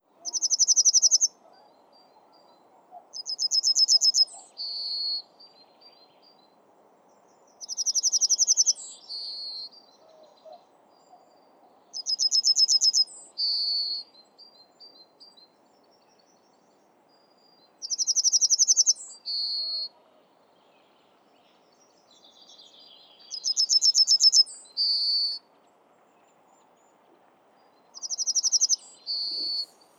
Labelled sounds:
Yellowhammer (Emberiza citrinella)
- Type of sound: song
- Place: Baggböle, Umeå, Västerbottens län, Sweden
- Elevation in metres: 10
- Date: 2017-04-23 09:00
- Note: Another male singing in the background